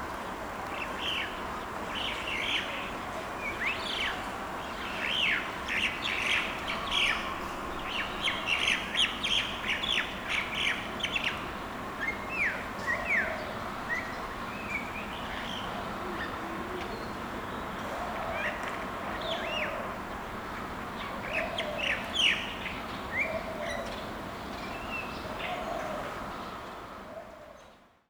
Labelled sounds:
Crested Myna (Acridotheres cristatellus)